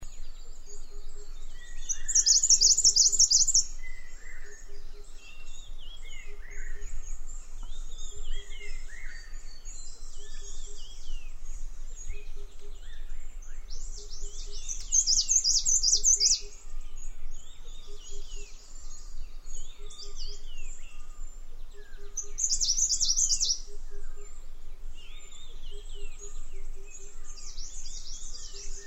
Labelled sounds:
Blyth's Leaf Warbler (Phylloscopus reguloides)
- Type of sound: song
- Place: Mandala Pass, Arunachal Pradesh, India
- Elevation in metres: 2000
- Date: 2011-04-15 07:55